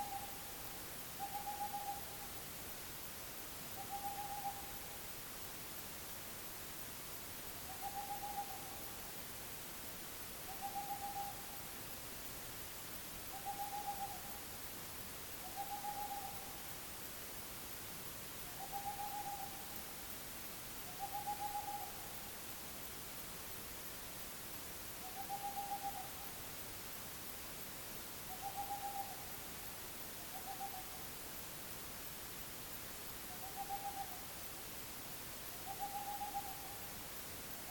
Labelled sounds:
Boreal Owl (Aegolius funereus)